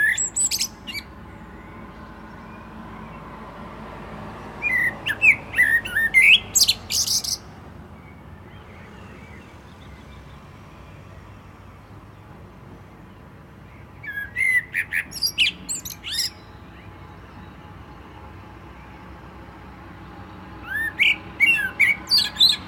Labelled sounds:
Common Blackbird (Turdus merula)
- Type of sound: song